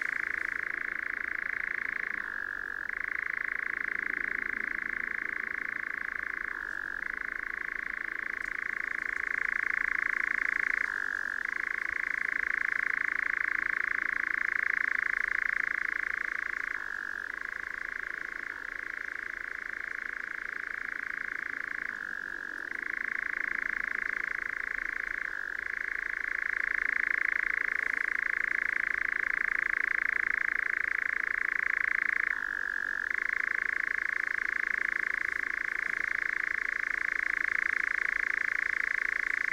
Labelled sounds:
European Nightjar (Caprimulgus europaeus)
- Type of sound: song